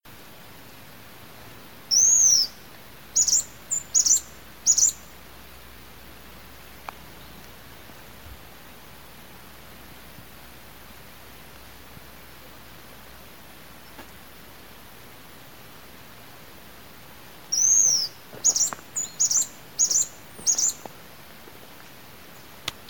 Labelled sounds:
Slaty-backed Chat-Tyrant (Ochthoeca cinnamomeiventris)
- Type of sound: song
- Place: Via San Francisco - Mocoa, Putumayo, Colombia
- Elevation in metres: 2200
- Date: 2018-11-28 15:34
- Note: Two birds on a small creek on the side of the road